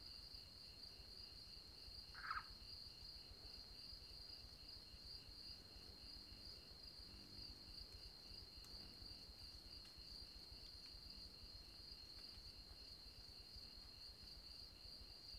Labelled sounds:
Elf Owl (Micrathene whitneyi)